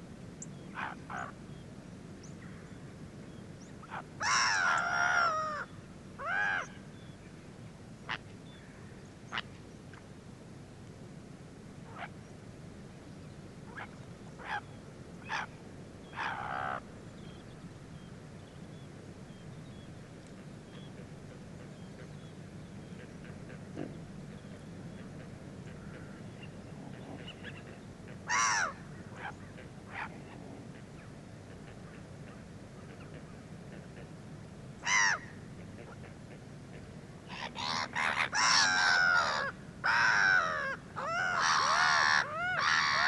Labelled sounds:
Black-headed Gull (Chroicocephalus ridibundus)
- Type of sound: flight call